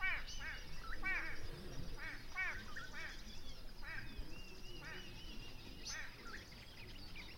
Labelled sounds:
White-bellied Go-away-bird (Crinifer leucogaster)
- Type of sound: song
- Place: Satao Elerai, Kajiado County, Kenya
- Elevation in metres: 1500
- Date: 2017-12-26 08:00